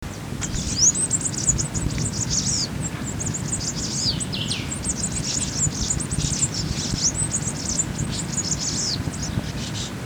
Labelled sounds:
Bananaquit (Coereba flaveola)
- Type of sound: song
- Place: Figueiras - Pelotas, Rio Grande do Sul, Brazil
- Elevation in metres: 0